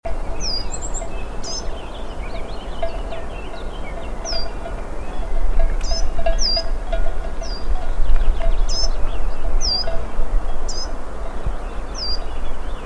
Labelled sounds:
Coal Tit (Periparus ater)
- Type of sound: call
- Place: France Ayrues, Gedre, Hautes Pyrénées, France
- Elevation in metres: 1300
- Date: 2013-05-15 10:00